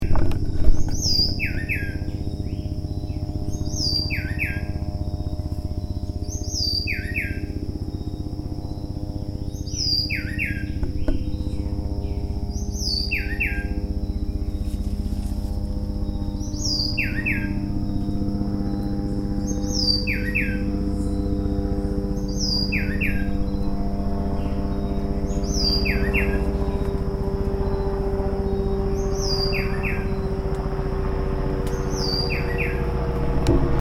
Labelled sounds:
White-breasted Wood Wren (Henicorhina leucosticta)
- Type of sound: song
- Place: Sabanalarga, Antioquia, Colombia
- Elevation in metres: 1000
- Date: 2017-06-14 10:30
- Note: Male heard in the ground, probably form the same family near to XC403138 and XC403137. It was heard in forest interior of premontane forest. Recording distance was 5 meters. Background noise by an helicopter of colombian army unavoidable